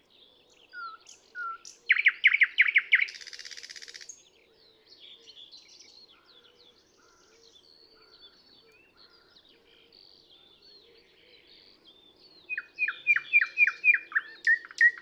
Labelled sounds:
Thrush Nightingale (Luscinia luscinia)
- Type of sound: song